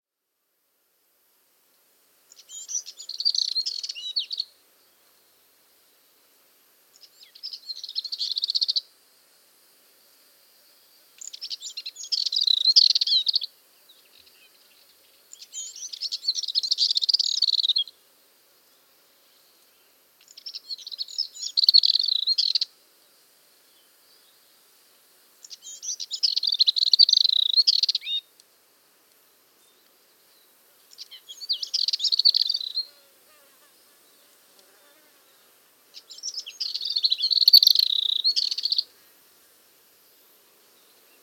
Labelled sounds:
Marmora's Warbler (Curruca sarda)
- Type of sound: song
- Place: Arrondissement de Calvi (near Palasca), Haute-Corse, Corse, France
- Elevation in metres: 190
- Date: 2021-06-22 14:00